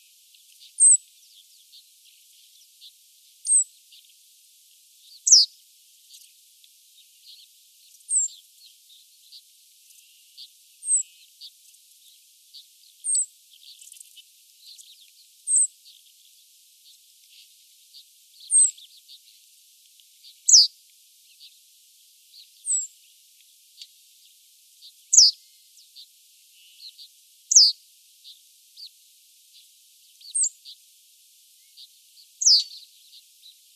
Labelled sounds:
Pallas's Reed Bunting (Emberiza pallasi)